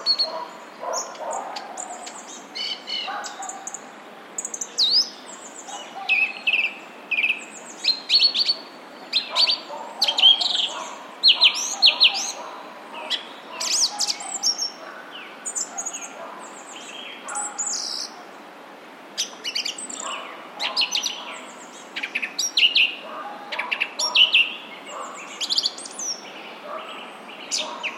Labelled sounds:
Song Thrush (Turdus philomelos)
- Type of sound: song